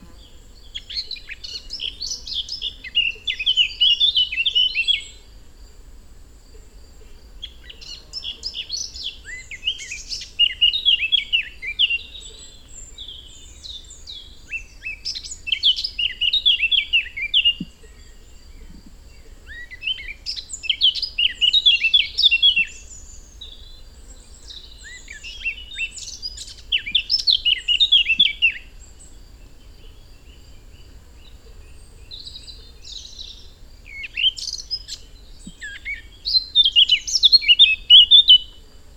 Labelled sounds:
Eurasian Blackcap (Sylvia atricapilla)
- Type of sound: song
- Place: Ordizan, Hautes-Pyrénées, Languedoc-Roussillon Midi-Pyrénées, France
- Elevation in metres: 500
- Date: 2016-06-15 07:30